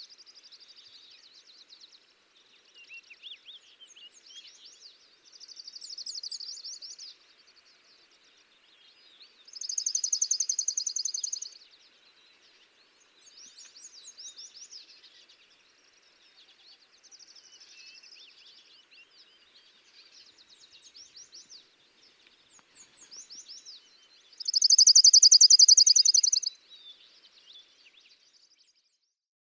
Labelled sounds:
Orange-crowned Warbler (Leiothlypis celata)
- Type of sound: song